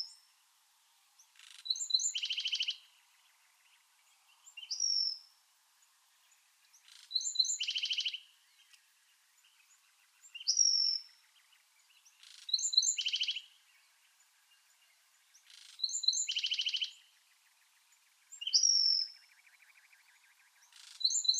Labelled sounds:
Black-throated Sparrow (Amphispiza bilineata)
- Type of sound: dawn song